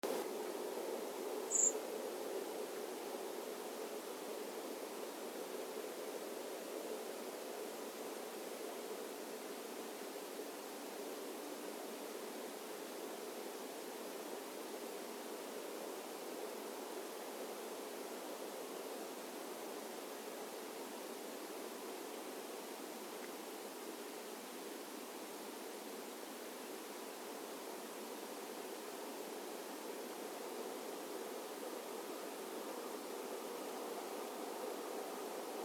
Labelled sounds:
Common Blackbird (Turdus merula)
- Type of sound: alarm call, call
- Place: Augsburg, Siebenbrunn, wagu.wis, Germany
- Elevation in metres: 500
- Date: 2016-12-04
- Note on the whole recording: "srii-call & duck & alarm call" -- at the edge of mixed forest at a large meadow (mainly agriculturally unused) - sound was trapped